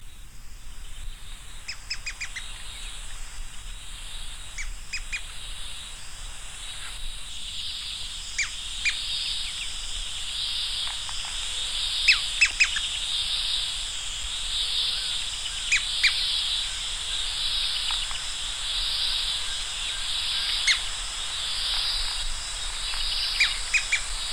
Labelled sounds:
Mouse-colored Tyrannulet (Phaeomyias murina)
- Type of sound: call
- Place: Serrania de San Luis, Falcon, Venezuela
- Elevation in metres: 1000
- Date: 1995-05-01 07:00
- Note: ID certainty 90%. (Archiv. tape 17 side A track 60 seq. A)